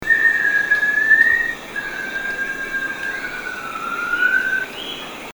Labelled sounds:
Western Striolated Puffbird (Nystalus obamai)
- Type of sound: canto
- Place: Mutum - Transecto 07 - ME, Porto Velho-RO, Rondônia, Brazil
- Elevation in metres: 240
- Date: 2015-10-31 06:45
- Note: habitat:Amazônia - Terra Firme; recorder:Sony PCM-M10; microphone:Sennheiser ME-066; volume setting:7.; weather:Ensolarado